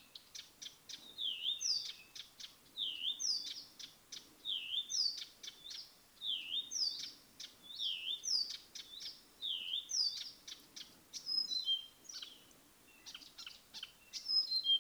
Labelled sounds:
Blyth's Reed Warbler (Acrocephalus dumetorum)
- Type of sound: song